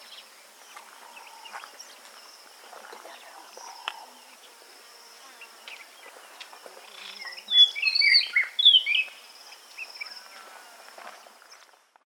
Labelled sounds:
White-browed Robin-Chat (Cossypha heuglini)
- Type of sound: song